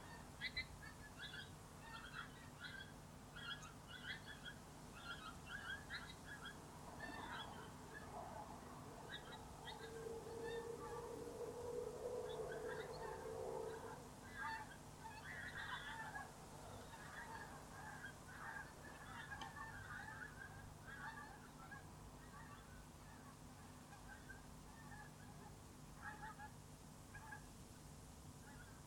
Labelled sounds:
Pink-footed Goose (Anser brachyrhynchus)
- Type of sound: nocturnal flight call